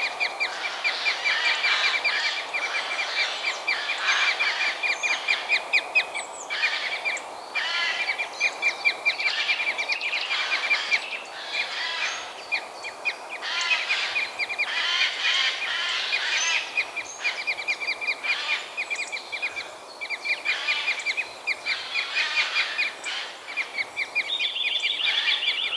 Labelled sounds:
Red Crossbill (Loxia curvirostra)
- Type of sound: call